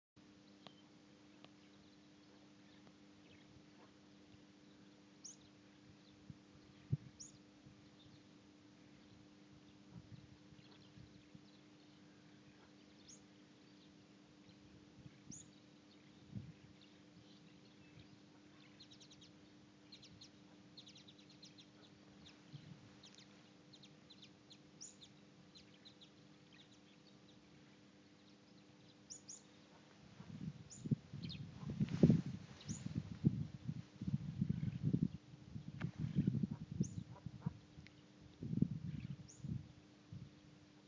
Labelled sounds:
European Rock Pipit (Anthus petrosus)
- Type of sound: call, flight call
- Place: South Holland District (near Holbeach Saint Matthews), Lincolnshire, England, United Kingdom
- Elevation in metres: 10
- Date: 2019-01-24 12:30
- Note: Unmodified recording of single bird calling from ground then in flight. Birds at this location in winter as likely to be littoralis as petrosus. Skylark and Linnet in background